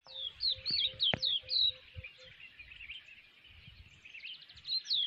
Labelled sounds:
Pale White-eye (Zosterops flavilateralis)
- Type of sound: song
- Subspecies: flavilateralis
- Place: Mandegee farm, oloitoktok, Kenya
- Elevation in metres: 1500
- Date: 2020-12-22 9:03